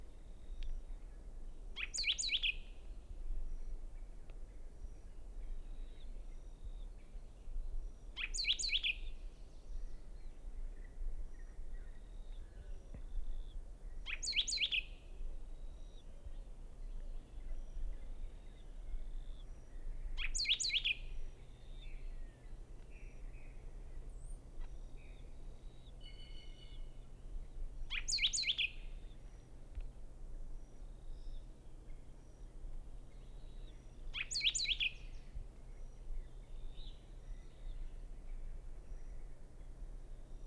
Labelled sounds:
Rusty Sparrow (Aimophila rufescens)
- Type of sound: song
- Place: Cayo; Mountain Pine Ridge Forest Reserve, Cooma Cairn Road, Belize
- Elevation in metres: 535
- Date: 2016-05-11 07:00
- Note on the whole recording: Sparse, open pine forest with dense understory. Same individual as XC318974. Field Number: BZ2016 JRS 043